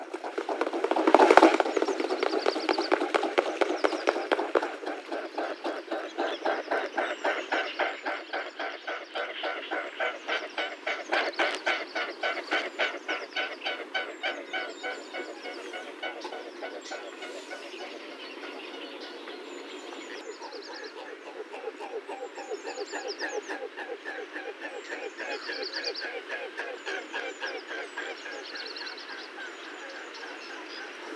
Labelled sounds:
Mute Swan (Cygnus olor)
- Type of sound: wing beats
- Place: Gorgova, Comuna Maliuc, Județul Tulcea, Romania
- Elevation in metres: 0
- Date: 2014-05-09 06:00